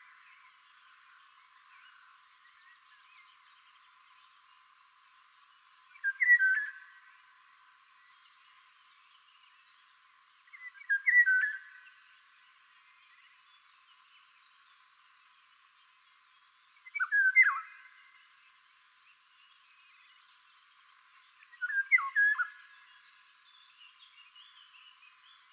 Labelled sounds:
Eurasian Golden Oriole (Oriolus oriolus)
- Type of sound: song